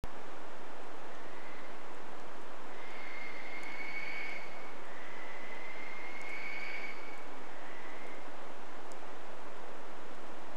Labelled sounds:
Australian Masked Owl (Tyto novaehollandiae)
- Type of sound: call
- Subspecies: castanops
- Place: Mount Field National Park (near Mount Field), Tasmania, Australia
- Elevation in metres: 460
- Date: 2018-01-15 23:00
- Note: Crop from an overnight recording using an acoustic SM4. Recorder was strapped to a tree at head height in tall timbers forest within the National Park. At least 2 birds heard by me while camping 1km+ away from recorder. Background hiss is wind noise- high winds at times all night